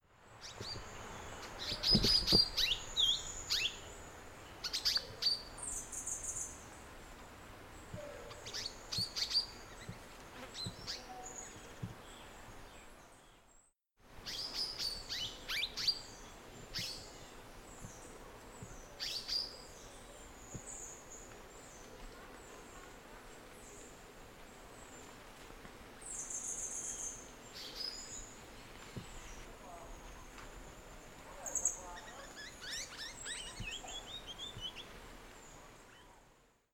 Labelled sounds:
Seychelles Paradise Flycatcher (Terpsiphone corvina)
- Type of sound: call
- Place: La Digue, Seychelles
- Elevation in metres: 10
- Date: 2019-10-20 15:00